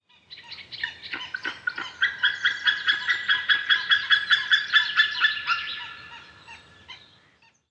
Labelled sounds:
White-tailed Eagle (Haliaeetus albicilla)
- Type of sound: call
- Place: Norum, Robertsfors Ö, Robertsfors Municipality, Västerbottens län, Sweden
- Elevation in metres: 0
- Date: 2022-06-26 19:00